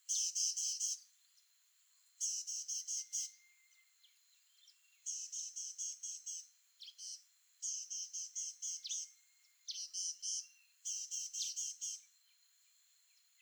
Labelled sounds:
Rufescent Prinia (Prinia rufescens)